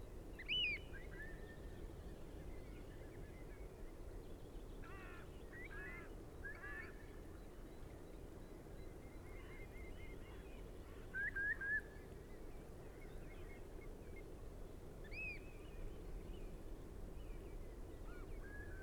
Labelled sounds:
Eurasian Curlew (Numenius arquata)